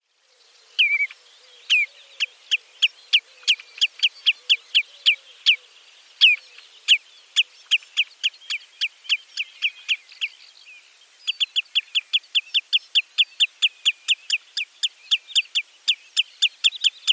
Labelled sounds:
Common Redshank (Tringa totanus)
- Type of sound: alarm call, call, flight call, song
- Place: Ruotila, Kouvola, Kymenlaakso, Finland
- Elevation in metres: 30
- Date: 2020-05-13 07:05